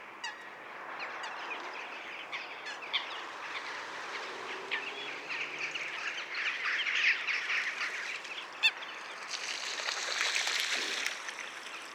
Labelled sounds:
Eurasian Coot (Fulica atra)
- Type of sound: call